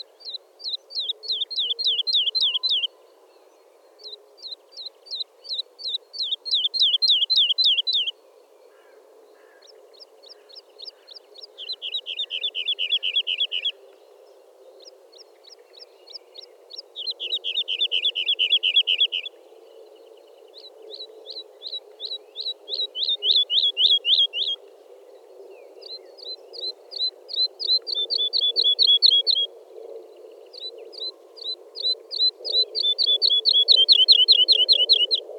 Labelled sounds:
Woodlark (Lullula arborea)
- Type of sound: song